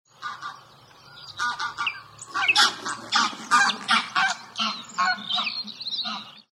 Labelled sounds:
Greylag Goose (Anser anser)
- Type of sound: song
- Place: Ottenby, Öland, Sweden
- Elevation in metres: 0
- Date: 2011-05-07 06:40